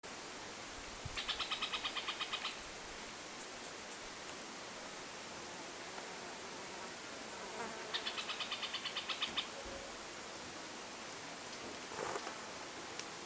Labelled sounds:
White-backed Woodpecker (Dendrocopos leucotos)
- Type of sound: call
- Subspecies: lilfordi
- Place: Abchasia, Pizunda, Georgia
- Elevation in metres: 80
- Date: 2014-08-20 16:00